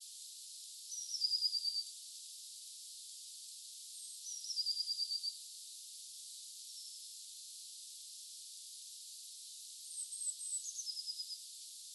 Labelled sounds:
Eurasian Blue Tit (Cyanistes caeruleus)
- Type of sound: song
- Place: Siebentischwald, Augsburg, Bavarian Swabia, Bavaria, Germany
- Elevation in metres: 500
- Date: 2015-01-06 09:00